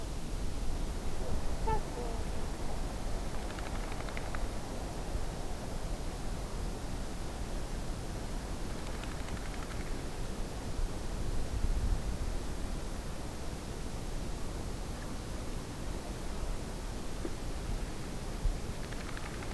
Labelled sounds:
Trumpeter Swan (Cygnus buccinator)
- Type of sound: call
- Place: Babb, Glacier County, Montana, United States
- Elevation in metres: 1400
- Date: 2016-12-16 17:05